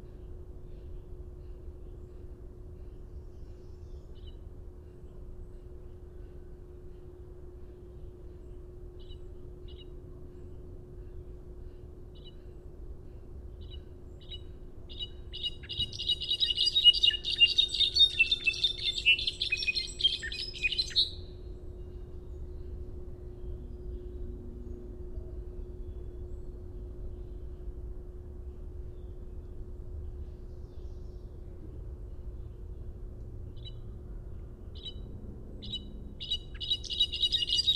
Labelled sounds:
Brown-backed Solitaire (Myadestes occidentalis)
- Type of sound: song